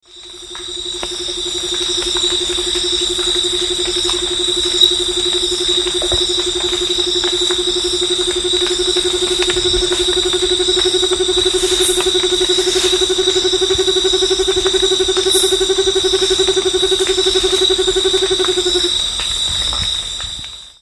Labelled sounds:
White-fronted Scops Owl (Otus sagittatus)
- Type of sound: song
- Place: Johor (near Mersing), Johor, Malaysia
- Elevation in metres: 0
- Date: 2017-06-18 06:30